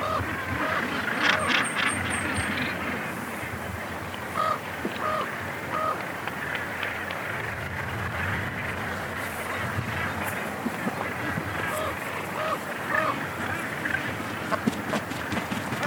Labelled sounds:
Northern Gannet (Morus bassanus)
- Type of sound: call